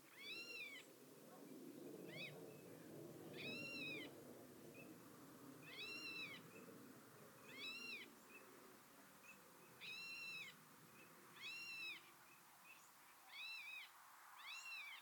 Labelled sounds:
Water Rail (Rallus aquaticus)
- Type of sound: call